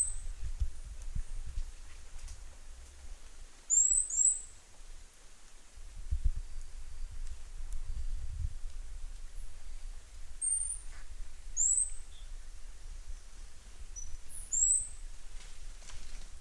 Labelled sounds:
Orange-breasted Fruiteater (Pipreola jucunda)
- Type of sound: call